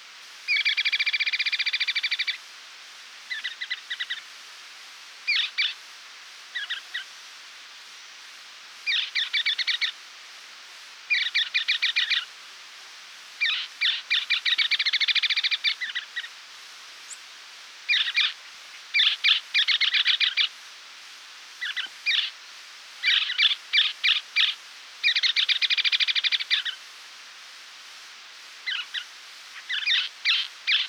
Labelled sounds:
Rusty-backed Antwren (Formicivora rufa)
- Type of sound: alarm call, call
- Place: Rio Araguaia, Parque Estadual do Cantão, Pium, Tocantins, Brazil
- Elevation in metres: 170
- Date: 2000-01-21 16:00